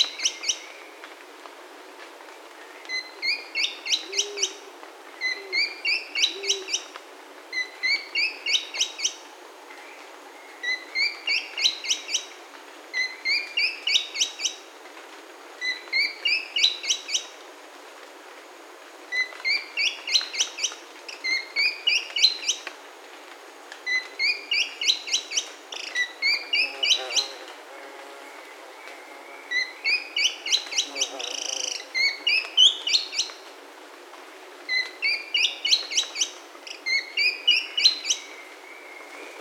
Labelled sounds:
Grey-throated Leaftosser (Sclerurus albigularis)
- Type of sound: song